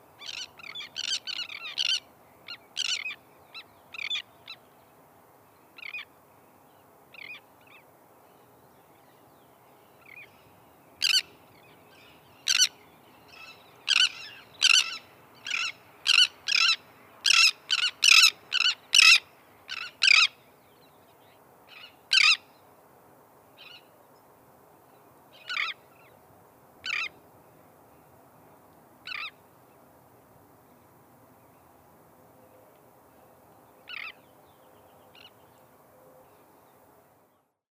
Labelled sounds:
Elegant Tern (Thalasseus elegans)
- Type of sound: flight call